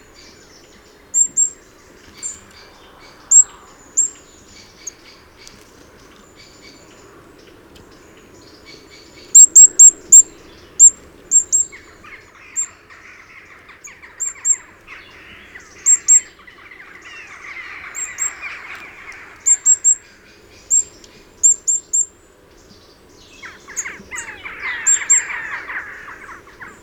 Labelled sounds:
Goldcrest (Regulus regulus)
- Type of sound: call